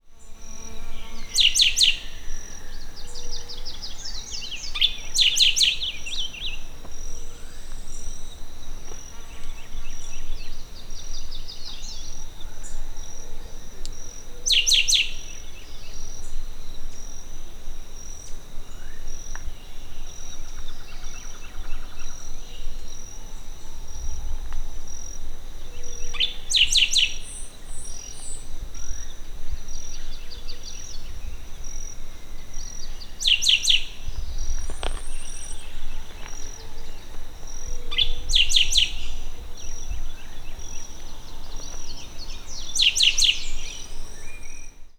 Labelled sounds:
Rusty Sparrow (Aimophila rufescens)
- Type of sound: song
- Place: San Antonio, Cayo District, Belize
- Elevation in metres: 400
- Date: 2023-04-25 06:43